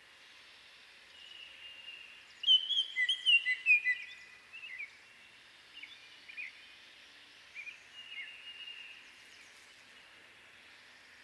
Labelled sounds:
Baltimore Oriole (Icterus galbula)
- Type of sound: song